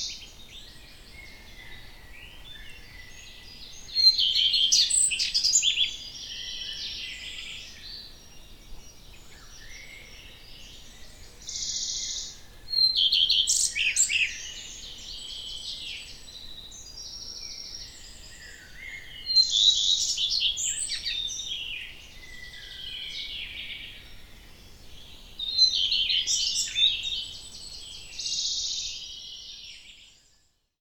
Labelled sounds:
Common Redstart (Phoenicurus phoenicurus)
- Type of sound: song